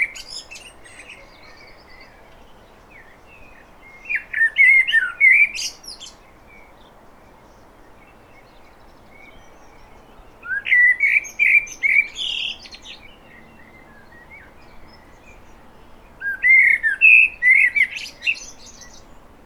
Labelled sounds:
Common Blackbird (Turdus merula)
- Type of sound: song